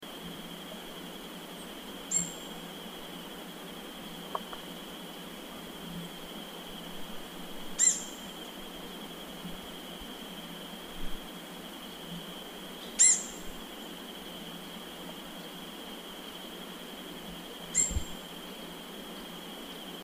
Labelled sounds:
Black-throated Grosbeak (Saltator fuliginosus)
- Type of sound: call
- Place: Sarapuí, São Paulo, Brazil
- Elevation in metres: 600
- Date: 2011-07-06 07:00
- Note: FNJV 29619 - Casa da Floresta